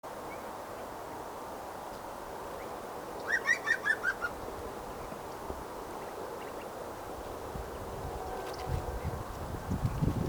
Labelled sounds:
European Green Woodpecker (Picus viridis)
- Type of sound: call
- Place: Cheboksarskiy rayon, Chuvashia, Russian Federation
- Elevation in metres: 80
- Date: 2016-09-17 10:00